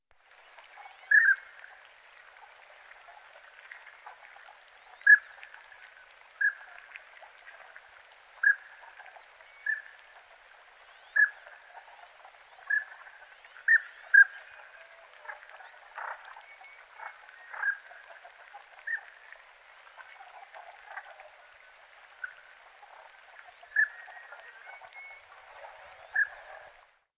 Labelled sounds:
Yellow-billed Pintail (Anas georgica)
- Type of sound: call
- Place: Junin Lake, Junín, Peru
- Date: 2008-08-01 07:45
- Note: ID certainty 100%. (Archiv. tape 535 side A track 56 seq. A)